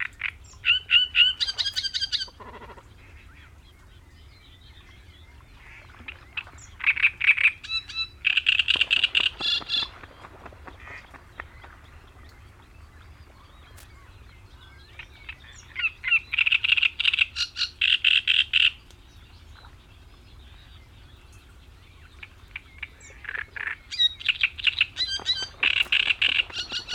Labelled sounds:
Great Reed Warbler (Acrocephalus arundinaceus)
- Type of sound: song